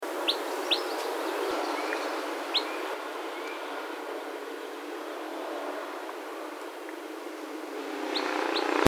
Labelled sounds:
Little Minivet (Pericrocotus lansbergei)
- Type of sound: call
- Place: South of Ruteng, Flores, Indonesia
- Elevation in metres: 1800
- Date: 2012-08-13 17:00
- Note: In good condition forest. This track is derived from two shorter cuts of the same bird pasted together